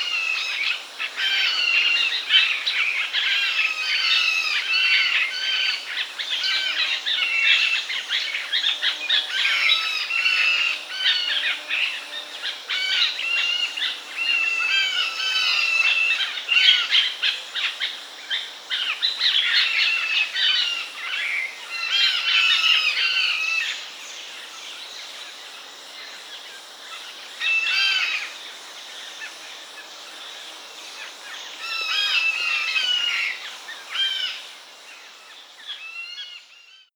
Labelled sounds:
Black Bulbul (Hypsipetes leucocephalus)
- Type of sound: call